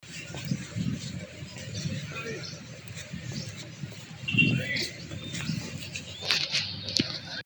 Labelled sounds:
Pacific Parrotlet (Forpus coelestis)
- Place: Manta, Manta, Manabí, Ecuador
- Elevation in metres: 50
- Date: 2022-07-11 08:00